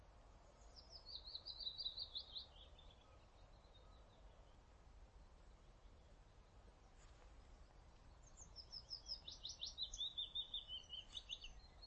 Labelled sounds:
Willow Warbler (Phylloscopus trochilus)
- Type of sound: song
- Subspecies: trochilus
- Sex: male
- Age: adult
- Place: Kęty - wał przeciwpowodziowy (near Kęty), Powiat oświęcimski, Małopolskie, Poland
- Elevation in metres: 280
- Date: 2021-04-27 17:50